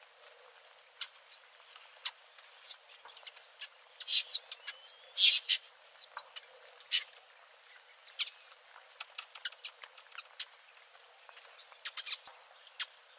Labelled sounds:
Black-headed Weaver (Ploceus melanocephalus)